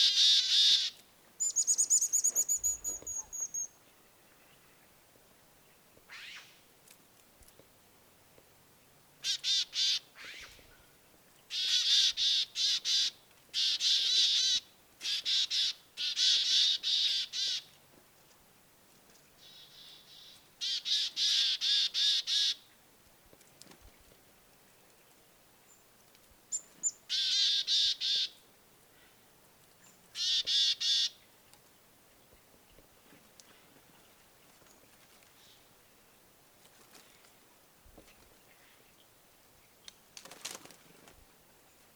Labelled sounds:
Mountain Chickadee (Poecile gambeli)
- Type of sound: call